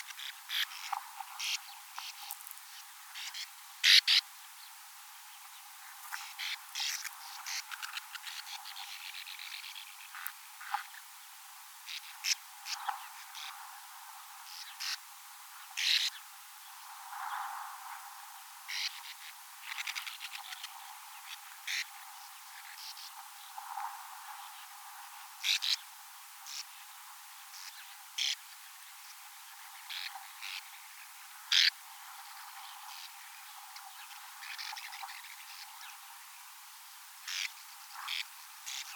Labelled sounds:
Pale Martin (Riparia diluta)